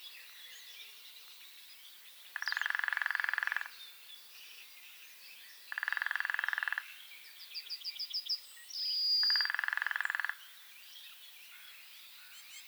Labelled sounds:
Lesser Spotted Woodpecker (Dryobates minor)
- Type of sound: drumming